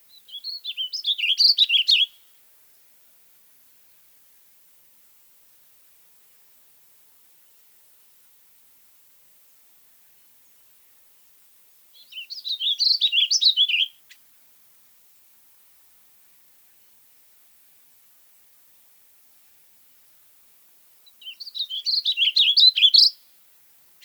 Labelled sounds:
Warbling Vireo (Vireo gilvus)